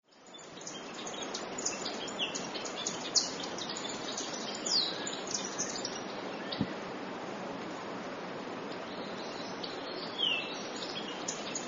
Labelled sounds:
Golden-rumped Euphonia (Chlorophonia cyanocephala)
- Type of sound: call, song
- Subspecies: insignis
- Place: Finca El Cristal, Cajanuma, Loja, Ecuador
- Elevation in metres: 2000
- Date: 2017-05-19 12:00